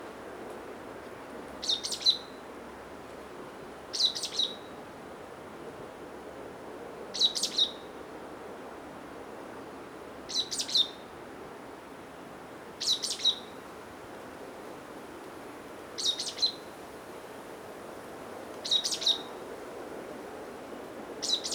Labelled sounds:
Black Bulbul (Hypsipetes leucocephalus)
- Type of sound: song
- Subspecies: nigerrimus
- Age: adult
- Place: Taiwan, Nantou County, Taiwan Province
- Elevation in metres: 260
- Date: 2021-02-25 08:38